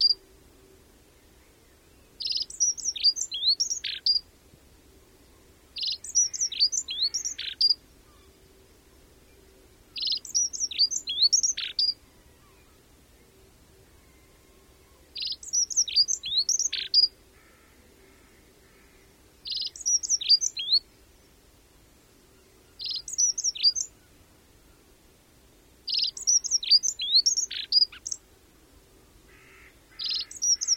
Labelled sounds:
Dunnock (Prunella modularis)
- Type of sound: song